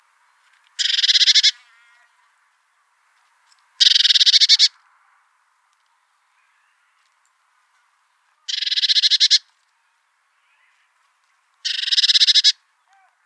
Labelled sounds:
Eurasian Blue Tit (Cyanistes caeruleus)
- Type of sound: alarm call
- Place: Magliano in Toscana, Provincia di Grosseto, Toscana, Italy
- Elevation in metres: 200
- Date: 2012-08-23 08:00